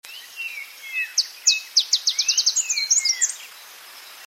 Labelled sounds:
Purple-banded Sunbird (Cinnyris bifasciatus)
- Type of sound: call
- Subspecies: microrhynchus
- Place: Mkuze Game Reserve, South Africa
- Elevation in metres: 200
- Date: 2010-01-03 16:14